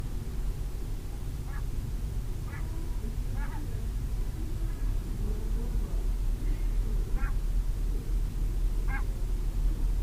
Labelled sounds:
Barnacle Goose (Branta leucopsis)
- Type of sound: flight call
- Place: Nieuwvliet, Sluis, Zeeland, Netherlands
- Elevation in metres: 0
- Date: 2021-10-24 19:18